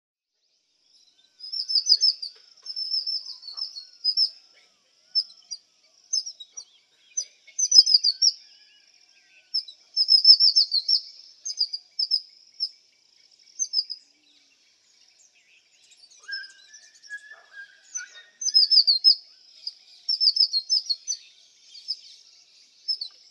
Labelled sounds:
Yellow-billed Babbler (Argya affinis)
- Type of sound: call
- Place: Tissamaharama area, Sri Lanka
- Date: 2016-03-28 7:00